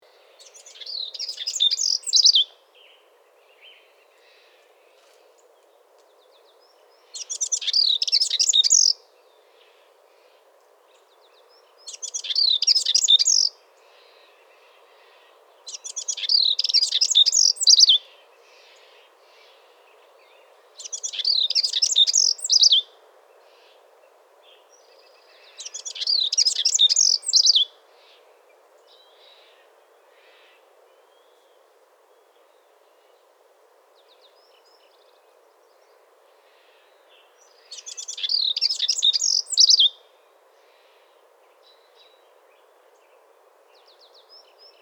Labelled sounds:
House Wren (Troglodytes aedon)
- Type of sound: song
- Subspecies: brunneicollis
- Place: Reef Campground, Carr Canyon, Cochise Co., Arizona, United States
- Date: 2009-06-05 07:00
- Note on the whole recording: 'Brown-throated' Wren